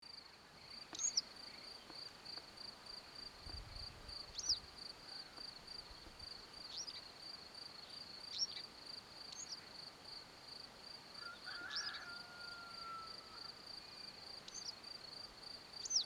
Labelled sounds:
Western Yellow Wagtail (Motacilla flava)
- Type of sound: call
- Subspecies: flava
- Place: Toky, Pidvolochys'kyi district, Ternopil's'ka oblast, Ukraine
- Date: 2016-05-22 18:26